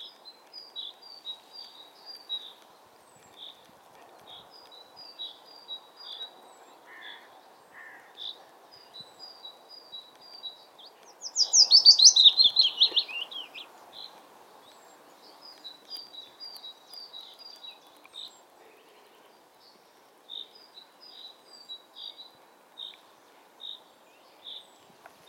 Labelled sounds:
Willow Warbler (Phylloscopus trochilus)
- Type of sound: song